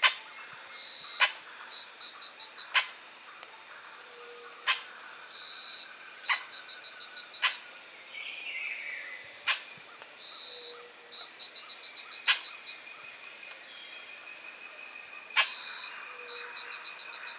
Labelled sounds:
Peruvian Recurvebill (Syndactyla ucayalae)
- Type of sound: call